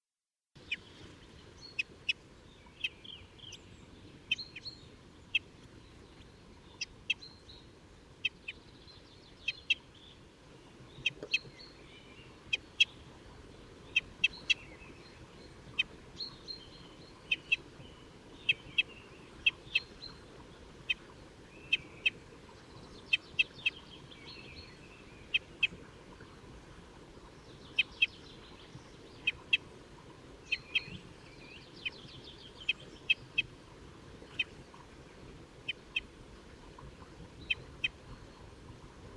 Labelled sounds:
Red Crossbill (Loxia curvirostra)
- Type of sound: call
- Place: Kralicky Sneznik Mts., Eastern Bohemia, Czech Republic
- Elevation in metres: 700
- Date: 2010-04-03 07:05